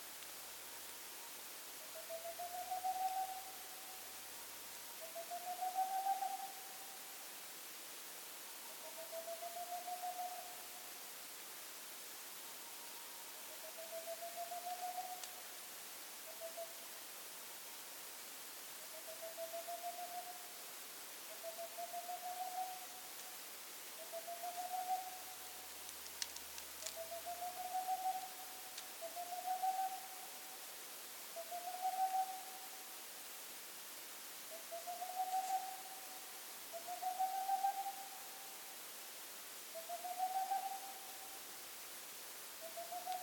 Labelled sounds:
Boreal Owl (Aegolius funereus)
- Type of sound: song